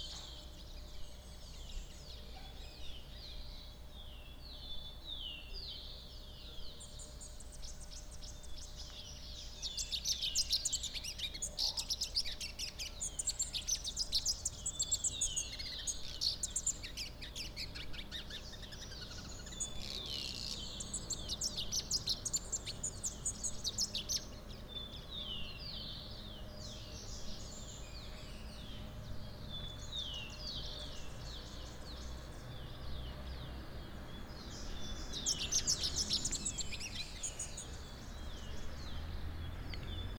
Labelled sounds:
Bright-rumped Yellow Finch (Sicalis uropigyalis)
- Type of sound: Song